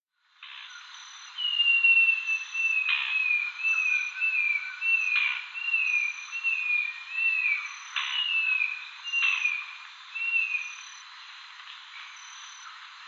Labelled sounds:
Cinereous Mourner (Laniocera hypopyrra)
- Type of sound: call
- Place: Pantiacolla Lodge, Madre de Dios, Peru
- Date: 2009-07-27 16:30
- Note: ID certainty 100%. (Archiv. tape 545 side A track 97 seq. A)